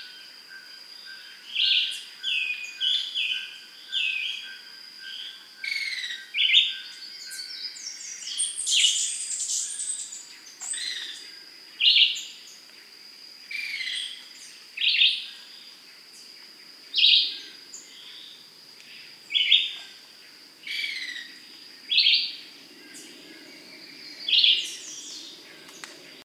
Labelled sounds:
Eye-ringed Tody-Tyrant (Hemitriccus orbitatus)
- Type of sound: song